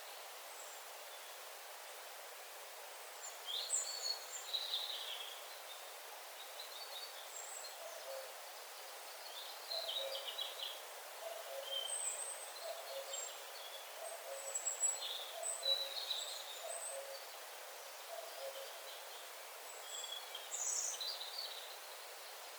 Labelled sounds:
European Robin (Erithacus rubecula)
- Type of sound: song